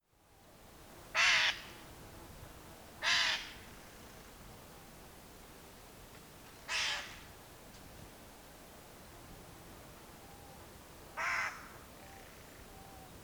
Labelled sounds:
Eurasian Jay (Garrulus glandarius)
- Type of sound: call
- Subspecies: cervicalis
- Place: Ouergech, Ghardimaou, Gouvernorat de Jendouba, Tunisia
- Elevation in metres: 1100
- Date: 2015-11-13 10:10